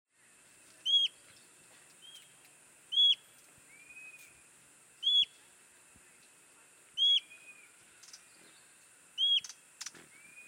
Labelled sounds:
Mistletoe Tyrannulet (Zimmerius parvus)
- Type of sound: call
- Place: La Selva, Sarapiqui, Heredia, Costa Rica
- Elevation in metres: 40
- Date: 2010-03-18